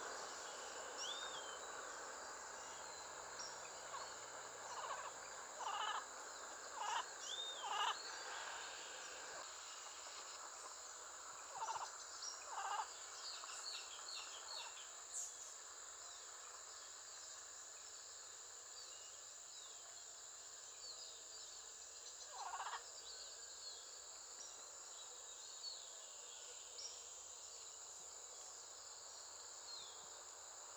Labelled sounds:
Yellow-headed Amazon (Amazona oratrix)
- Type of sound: call